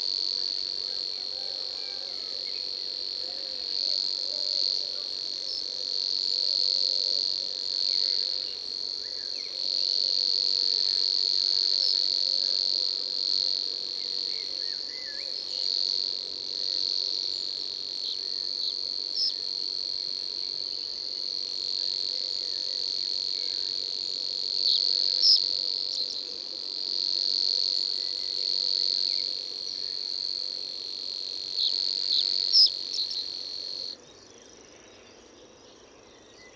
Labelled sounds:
Savi's Warbler (Locustella luscinioides)